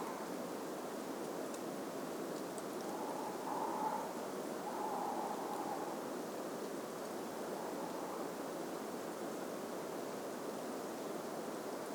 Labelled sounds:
Tawny Owl (Strix aluco)
- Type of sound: song